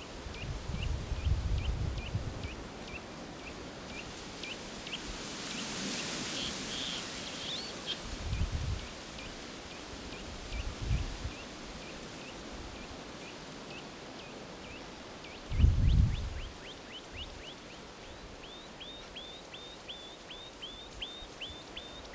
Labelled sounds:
Marsh Warbler (Acrocephalus palustris)
- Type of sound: song